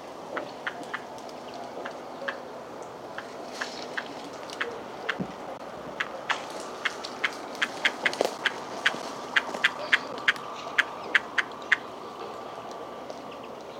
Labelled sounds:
European Nightjar (Caprimulgus europaeus)